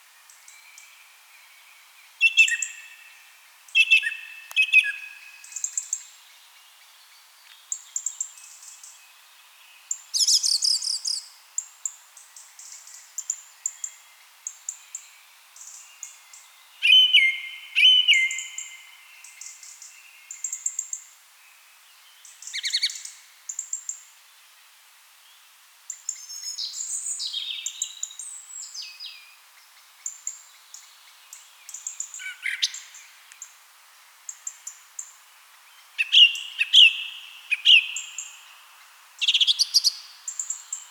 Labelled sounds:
Song Thrush (Turdus philomelos)
- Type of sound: song